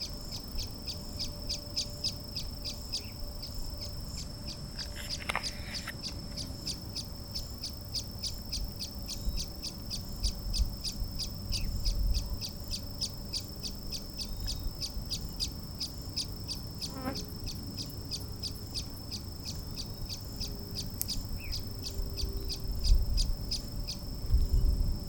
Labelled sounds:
Long-tailed Reed Finch (Donacospiza albifrons)
- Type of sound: call